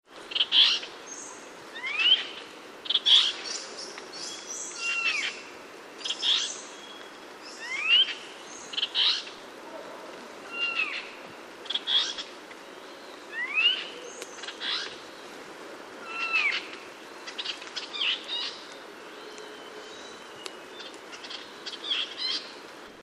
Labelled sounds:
Black-bellied Cuckooshrike (Edolisoma montanum)
- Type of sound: call
- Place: Baliem Valley, Papua, Indonesia
- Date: 2009-07-18